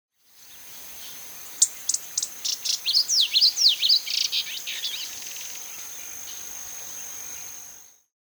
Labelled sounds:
Common Yellowthroat (Geothlypis trichas)
- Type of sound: song
- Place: Otay Lakes, San Diego Co., California, United States
- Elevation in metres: 140
- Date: 2020-09-06 06:49